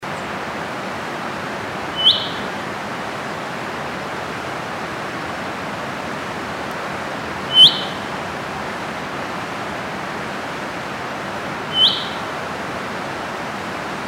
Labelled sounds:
Black-collared Jay (Cyanolyca armillata)
- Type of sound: call
- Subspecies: quindiuna
- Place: Napo: 3 km below Oyacachi, Ecuador
- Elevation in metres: 3000
- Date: 1996-01-13